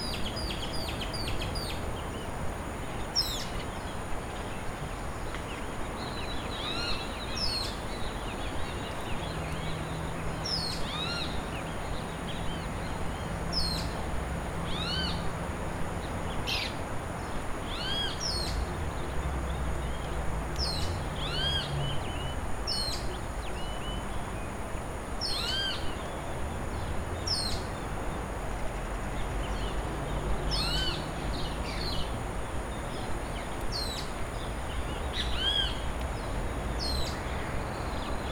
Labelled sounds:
Boat-billed Flycatcher (Megarynchus pitangua)
- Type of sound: call